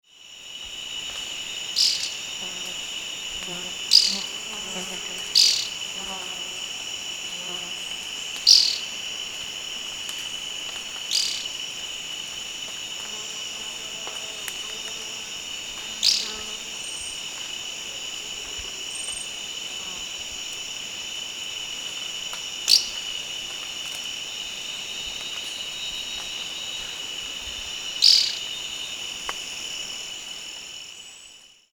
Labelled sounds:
Rufous-bellied Antwren (Isleria guttata)
- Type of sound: call
- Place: Mana, piste ONF Dégrad Florian, French Guiana
- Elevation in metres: 20
- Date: 2010-09-03